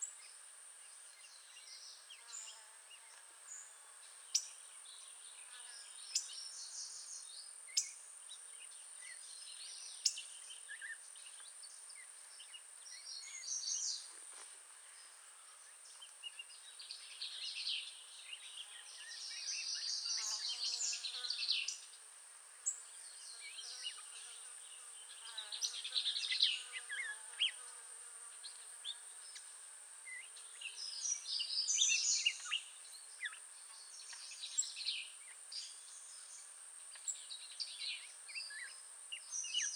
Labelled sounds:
Black-headed Grosbeak (Pheucticus melanocephalus)